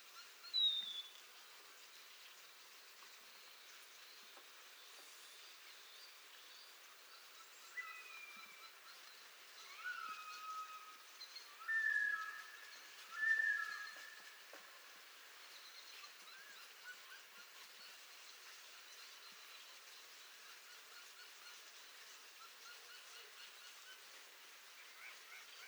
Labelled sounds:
Grey Hawk (Buteo plagiatus)
- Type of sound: song